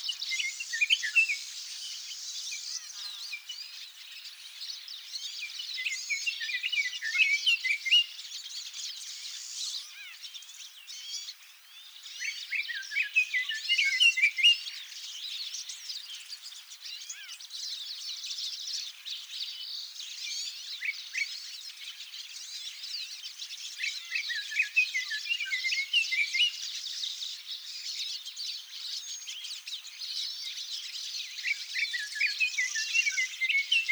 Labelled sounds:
Scott's Oriole (Icterus parisorum)
- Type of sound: song